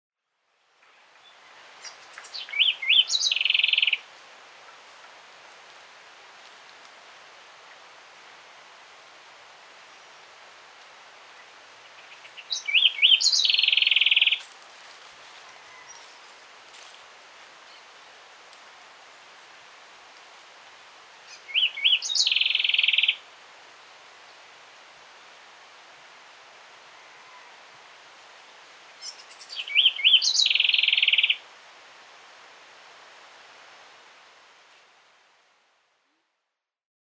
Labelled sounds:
House Wren (Troglodytes aedon)
- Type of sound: song
- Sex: male
- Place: El Eden del Combeima, Ibagué, Tolima, Colombia
- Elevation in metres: 1600
- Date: 2022-11-05 11:44